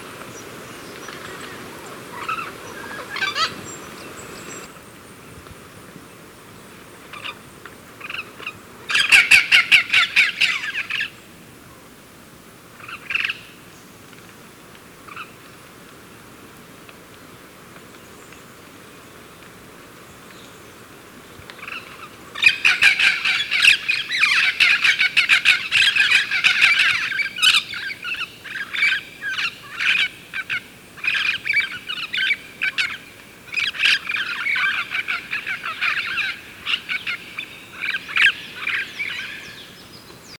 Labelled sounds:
Scaly-naped Amazon (Amazona mercenarius)